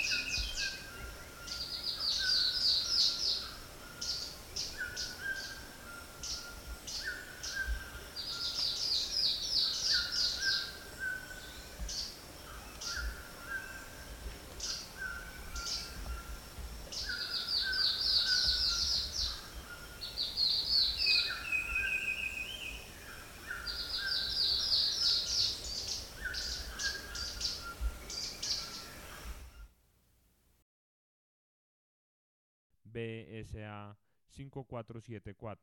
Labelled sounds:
Black-throated Antbird (Myrmophylax atrothorax)